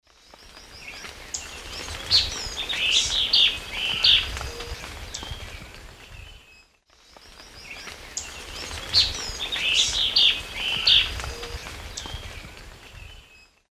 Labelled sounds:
Pacific Elaenia (Myiopagis subplacens)
- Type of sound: alarm call
- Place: Loja: Macará-Zapotillo road, Ecuador
- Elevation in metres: 700